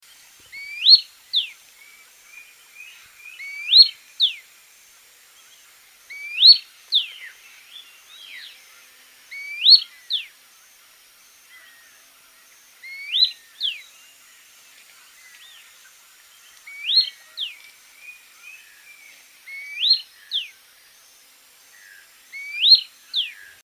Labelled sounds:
Pale-bellied Mourner (Rhytipterna immunda)
- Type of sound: song
- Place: Junglaven Lodge, Amazonas, Venezuela
- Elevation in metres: 120
- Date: 2009-03-08